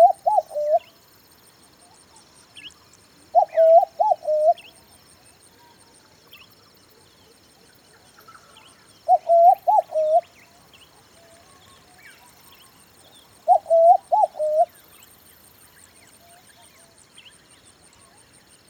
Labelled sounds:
Bar-shouldered Dove (Geopelia humeralis)
- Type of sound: song